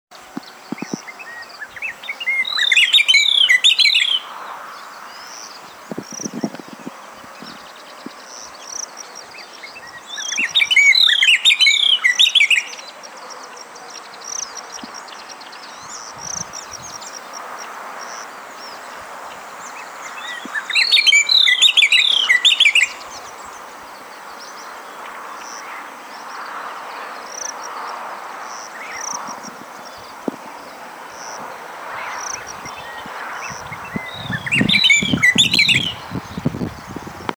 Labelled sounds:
White-browed Robin-Chat (Cossypha heuglini)
- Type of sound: song
- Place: Bondo, Siaya, Kenya
- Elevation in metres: 1200
- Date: 2016-03-24 08:05